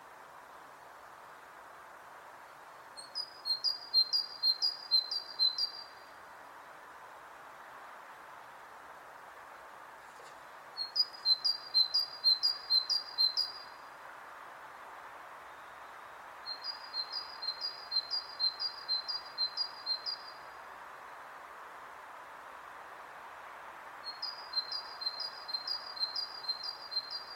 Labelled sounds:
Great Tit (Parus major)
- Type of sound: song